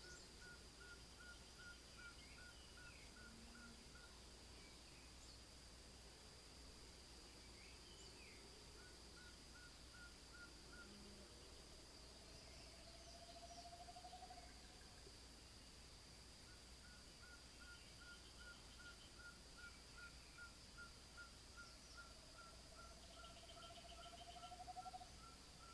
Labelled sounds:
Andean Pygmy Owl (Glaucidium jardinii)